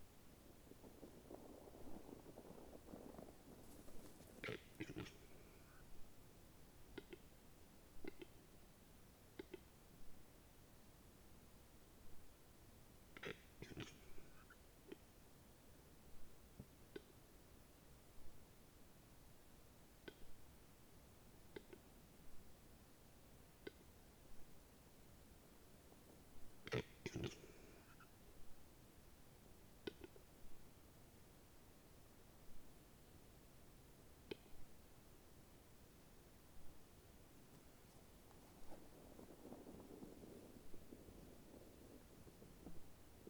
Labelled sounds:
Western Capercaillie (Tetrao urogallus)
- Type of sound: song